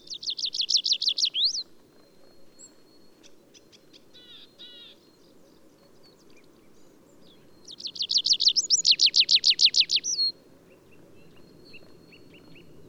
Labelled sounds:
Tree Pipit (Anthus trivialis)
- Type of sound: song